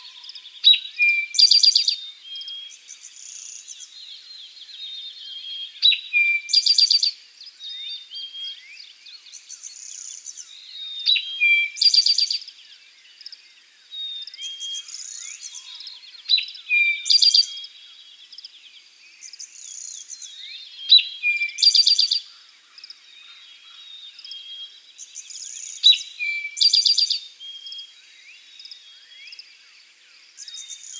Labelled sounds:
Eastern Towhee (Pipilo erythrophthalmus)
- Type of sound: song